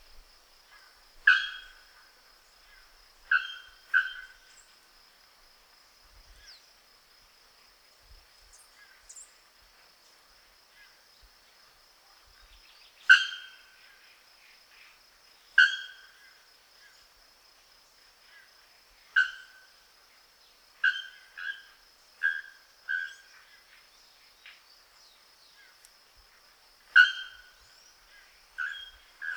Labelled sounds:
Bare-throated Bellbird (Procnias nudicollis)
- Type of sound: song